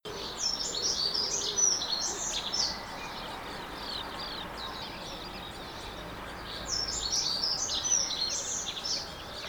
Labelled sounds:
Dunnock (Prunella modularis)
- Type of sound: song
- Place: Gedser, Danmarksgade, Denmark
- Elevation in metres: 8
- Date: 2017-05-21 08:00
- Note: Some shortening of intervals made. Volume increase applied